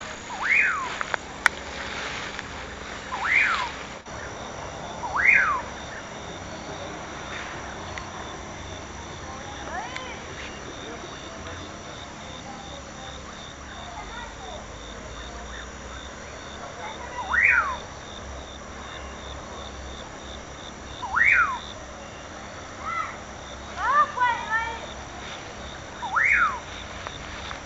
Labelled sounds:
Pauraque (Nyctidromus albicollis)
- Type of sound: song
- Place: La Soledad Tunnel, 20 km NW Barinitas, Barinas, Venezuela
- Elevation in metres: 1700
- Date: 2011-03-01